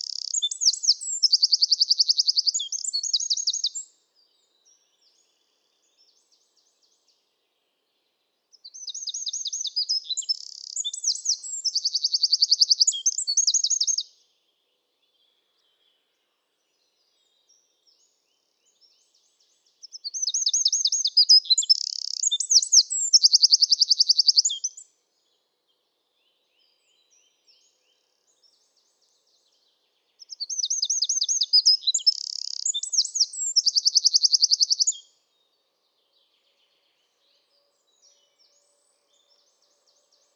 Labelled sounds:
Eurasian Wren (Troglodytes troglodytes)
- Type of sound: song